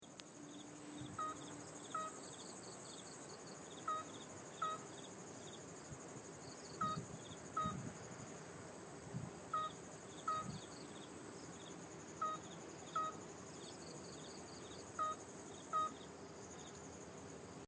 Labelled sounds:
Slaty-legged Crake (Rallina eurizonoides)
- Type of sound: song
- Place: Hong Kong, Islands District, New Territories, China
- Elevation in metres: 70
- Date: 2014-07-02 20:30